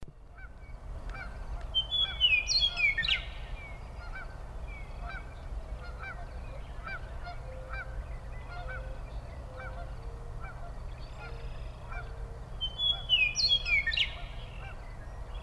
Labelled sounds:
Western Meadowlark (Sturnella neglecta)
- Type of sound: song
- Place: Fort Peck, Valley County, Montana, United States
- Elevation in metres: 600
- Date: 2016-05-05 19:40